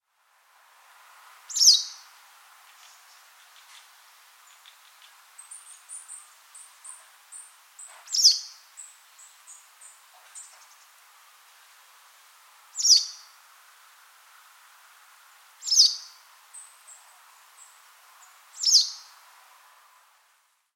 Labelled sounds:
White Wagtail (Motacilla alba)
- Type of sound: call
- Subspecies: alba
- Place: Kvismaren, Örebro County, Sweden
- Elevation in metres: 30
- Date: 2013-09-05 16:00
- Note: calls from a perched bird